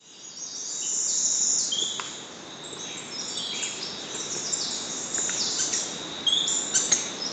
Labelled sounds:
Scale-crested Pygmy Tyrant (Lophotriccus pileatus)
- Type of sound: call
- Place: Santa María, Boyacá, Colombia
- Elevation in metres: 1100
- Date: 2016-04-29 10:30